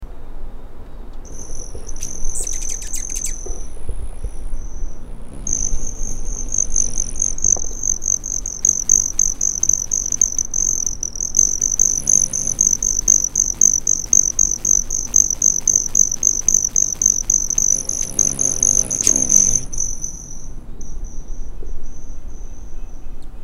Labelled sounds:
Rufous Hummingbird (Selasphorus rufus)
- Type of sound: call
- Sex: male
- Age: adult
- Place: Twin Spruce Rd area, Jefferson County, Colorado, United States
- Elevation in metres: 2400
- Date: 2018-07-29 14:00
- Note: RUHU calls, then is treated to a male BTHU shuttle display